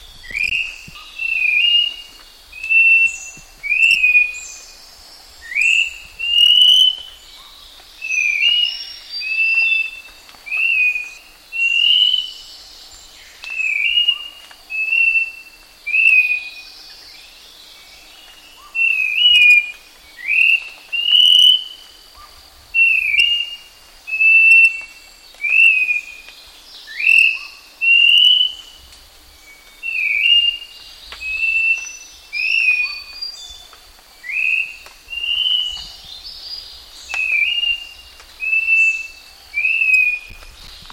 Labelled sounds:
Great Shortwing (Heinrichia calligyna)
- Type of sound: song
- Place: Lore Lindu National Park, Sulawesi, Indonesia
- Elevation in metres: 1900
- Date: 2014-09-09 09:00